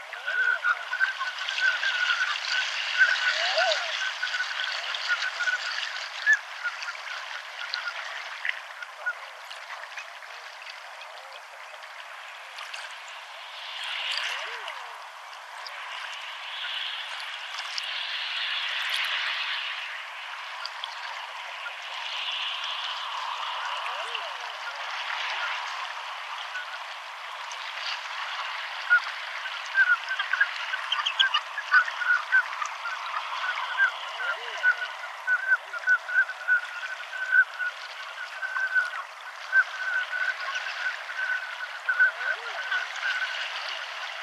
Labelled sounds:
Common Scoter (Melanitta nigra)